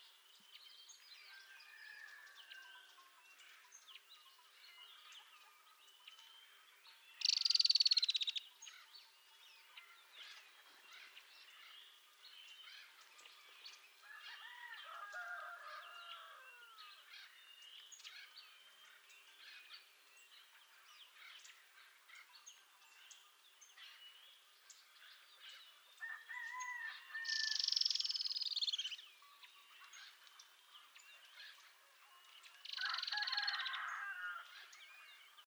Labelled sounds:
White-striped Woodcreeper (Lepidocolaptes leucogaster)
- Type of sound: song